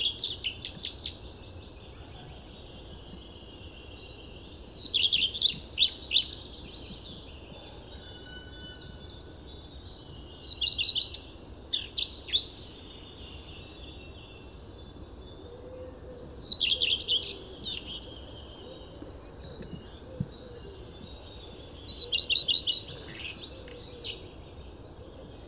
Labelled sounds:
Common Redstart (Phoenicurus phoenicurus)
- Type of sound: song